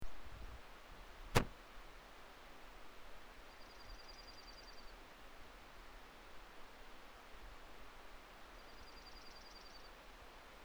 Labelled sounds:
Dark-eyed Junco (Junco hyemalis)
- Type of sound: song
- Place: Port Angeles, Clallam County, Washington, United States
- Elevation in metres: 340
- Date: 2018-05-06 09:00